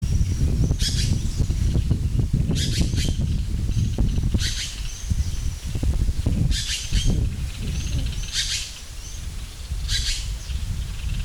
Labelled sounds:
Taiwan Blue Magpie (Urocissa caerulea)
- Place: Tian Sheng Temple, Huben Village, Douliu City, Yunlin County, Taiwan
- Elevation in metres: 167
- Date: 2011-05-09 16:19